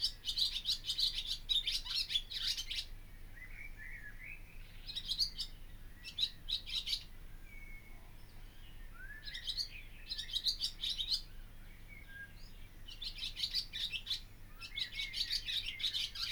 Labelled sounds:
Barn Swallow (Hirundo rustica)
- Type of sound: song